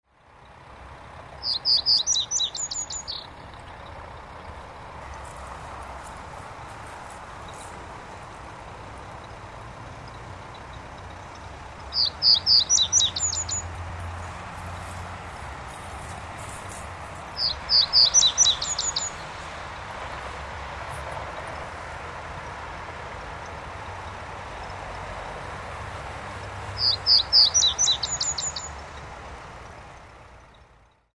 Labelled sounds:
Common Reed Bunting (Emberiza schoeniclus)
- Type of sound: song
- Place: Netherlands Zoetermeerse Rijweg, Haagoord/Leidschenveen, Den Haag, ZH, Netherlands
- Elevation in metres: -3
- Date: 2011-03-14 10:30